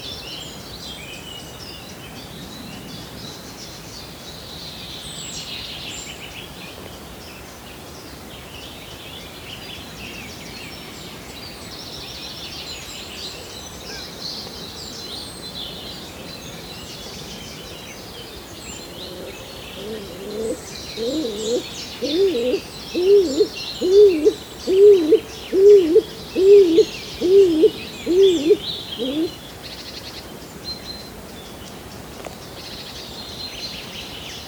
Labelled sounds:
Stock Dove (Columba oenas)
- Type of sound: song